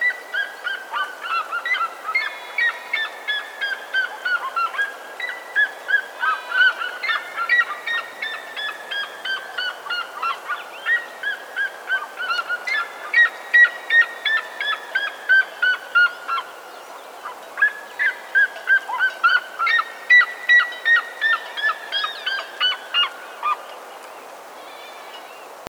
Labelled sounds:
Red-legged Seriema (Cariama cristata)